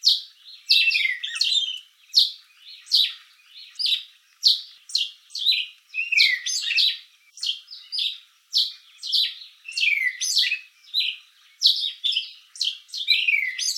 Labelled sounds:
Cape Sparrow (Passer melanurus)
- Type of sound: call